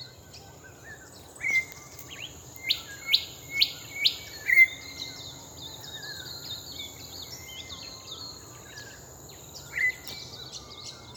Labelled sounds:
Grey Shrikethrush (Colluricincla harmonica)
- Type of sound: call